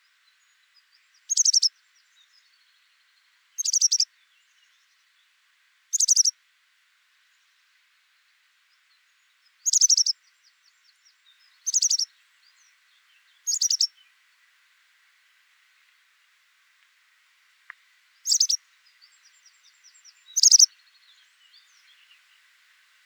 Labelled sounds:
European Serin (Serinus serinus)
- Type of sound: call, song, song flight
- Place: Cala Moresca, Monte Argentario, Grosseto, Italy
- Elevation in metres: 200
- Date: 2011-03-31 07:30